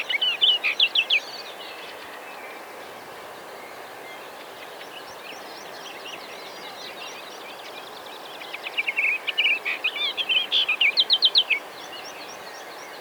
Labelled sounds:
Booted Warbler (Iduna caligata)
- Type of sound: song